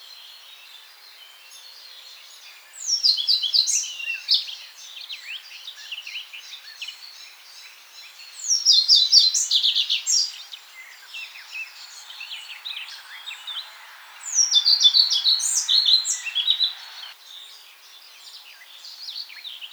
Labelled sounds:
European Pied Flycatcher (Ficedula hypoleuca)
- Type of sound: song